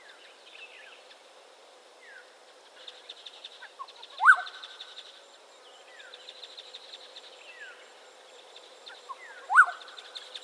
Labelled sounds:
Black-headed Oriole (Oriolus larvatus)
- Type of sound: song